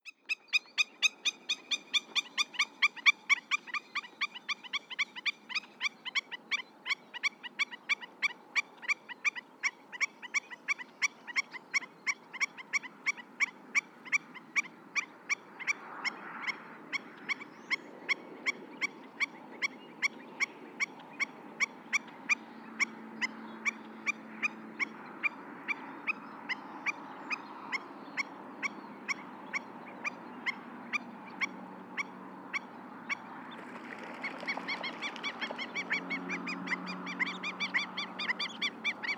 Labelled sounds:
Black-necked Stilt (Himantopus mexicanus)
- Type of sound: call
- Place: San Luis National Wildlife Refuge, Stevinson, Merced County, California, United States
- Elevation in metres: 20
- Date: 2016-05-02 9:15
- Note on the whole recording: A pair of Black-necked Stilts, same individuals as at 9:12 and 9:19